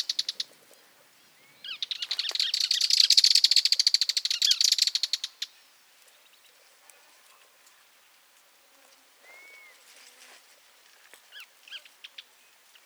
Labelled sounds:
Great Spinetail (Synallaxis hypochondriaca)
- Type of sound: song